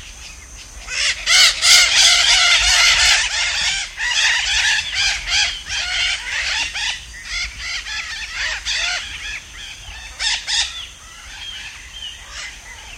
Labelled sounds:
Red-shouldered Macaw (Diopsittaca nobilis)
- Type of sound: call